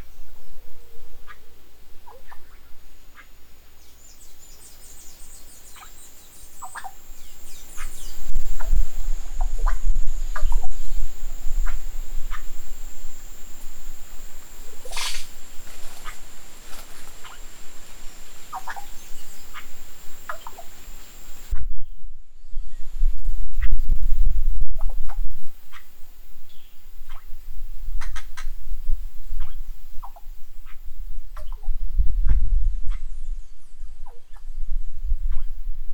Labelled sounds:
Chestnut-headed Oropendola (Psarocolius wagleri)
- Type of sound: song